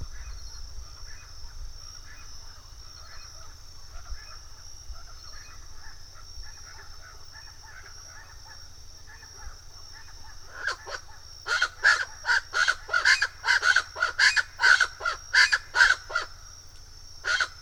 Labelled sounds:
Buff-browed Chachalaca (Ortalis superciliaris)
- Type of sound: song